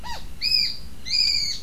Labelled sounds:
Javan Scops Owl (Otus angelinae)
- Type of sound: song
- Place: Argoloka, Boyolali Regency, Central Java, Indonesia
- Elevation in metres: 2200
- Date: 2023-04-24 20:00